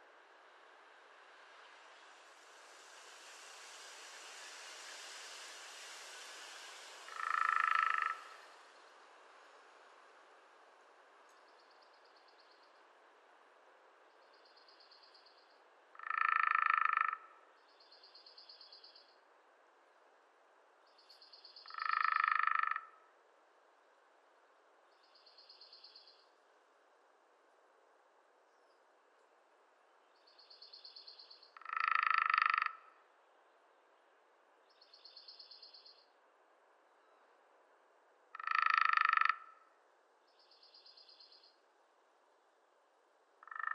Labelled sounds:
Hairy Woodpecker (Leuconotopicus villosus)
- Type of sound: drumming